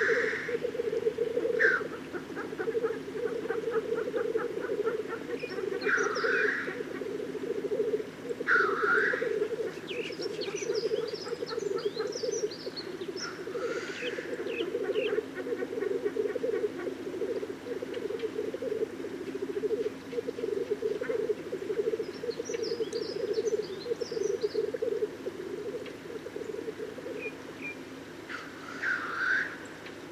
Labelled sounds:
Black Grouse (Lyrurus tetrix)